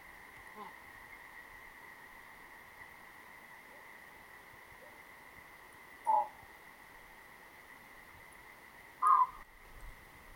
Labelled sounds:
Eurasian Bittern (Botaurus stellaris)